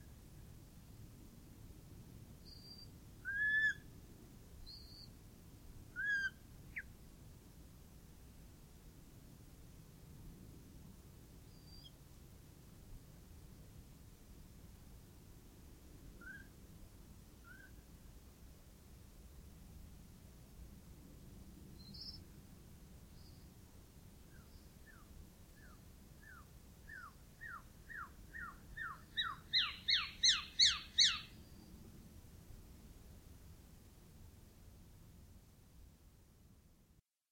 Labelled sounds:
Eurasian Pygmy Owl (Glaucidium passerinum)